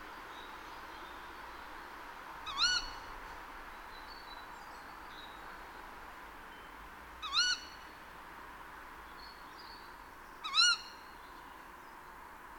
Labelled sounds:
Tawny Owl (Strix aluco)
- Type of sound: call